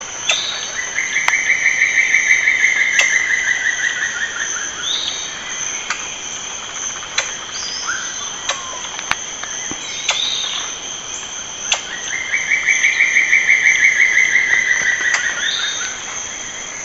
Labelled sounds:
Buff-throated Woodcreeper (Xiphorhynchus guttatus)
- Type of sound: song
- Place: Puerto Ayacucho, Raudal Atures, Rio Orinoco, Amazonas, Venezuela
- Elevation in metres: 40
- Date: 2011-03-24 06:00